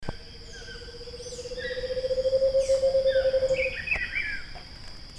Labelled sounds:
Scaled Antpitta (Grallaria guatimalensis)
- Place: Monte Carmelo, Trujillo, Venezuela
- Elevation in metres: 1000
- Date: 2021-03-20 09:26
- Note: Le grabe aproximadamente a 8 mts, estaba a orillas de bosque de galeria luego de la plantacion de cafe en la Finca Campo Alegre